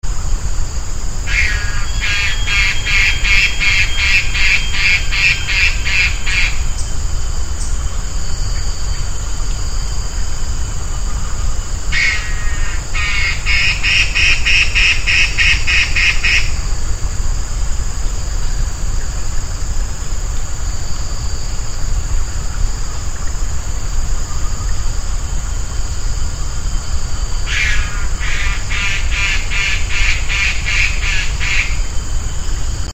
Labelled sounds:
Black-and-red Broadbill (Cymbirhynchus macrorhynchos)
- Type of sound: song
- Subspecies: macrorhynchos
- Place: Sungai Wain Protection Forest, East Kalimantan, Borneo, Indonesia
- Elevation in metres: 50
- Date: 2005-05-02 12:00
- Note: Pair along the river near the entrance of the unburned part. Probably with nest in vicinity